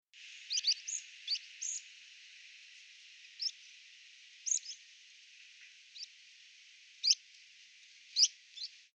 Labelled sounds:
European Rock Pipit (Anthus petrosus)
- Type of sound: call
- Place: Voorhaven Zeebrugge, West-Vlaanderen, Belgium
- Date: 2007-11-24 09:40